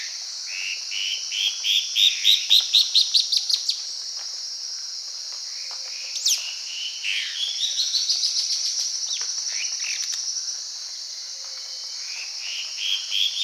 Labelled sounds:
Dusky-throated Antshrike (Thamnomanes ardesiacus)
- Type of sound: call, song
- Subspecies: ardesiacus
- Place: Sani Lodge, Sucumbíos, Ecuador
- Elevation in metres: 240
- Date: 2019-05-27 10:00